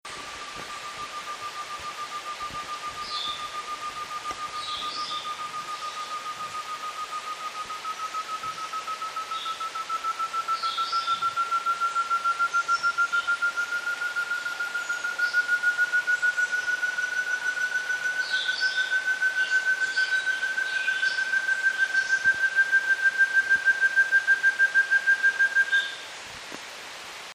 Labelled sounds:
Cryptic Antthrush (Chamaeza meruloides)
- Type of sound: song
- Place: Araponga, Minas Gerais, Brazil
- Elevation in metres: 950
- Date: 2013-01-06 08:30